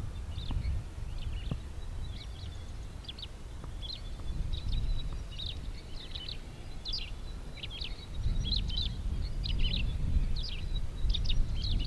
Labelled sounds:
Melodious Lark (Mirafra cheniana)